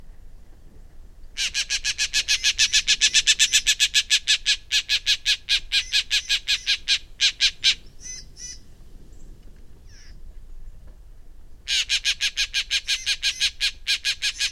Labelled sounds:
Green Jay (Cyanocorax luxuosus)
- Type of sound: call, song
- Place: General Bravo, Nuevo León, Mexico
- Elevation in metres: 260
- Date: 2017-10-03 10:30
- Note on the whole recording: wildtronics mono amplified Dr 05